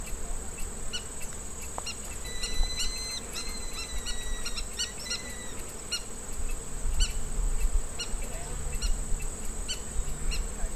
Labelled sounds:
Aplomado Falcon (Falco femoralis)
- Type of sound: call, duet, song
- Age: adult
- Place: Reserva do Setor Sítio de Recreio Caraíbas-Goiânia, Goiás, Brazil
- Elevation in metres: 750
- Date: 2024-02-29 16:56
- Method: in the hand